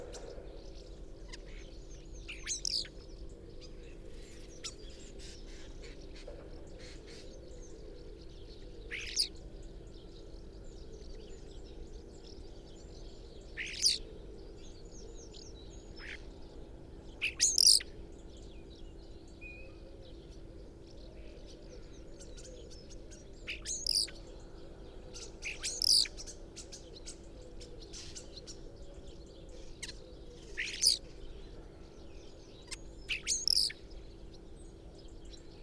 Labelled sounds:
Common Starling (Sturnus vulgaris)
- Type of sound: call, flight call
- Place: Ryedale District (near Helperthorpe), North Yorkshire, England, United Kingdom
- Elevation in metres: 80
- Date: 2016-08-30 06:36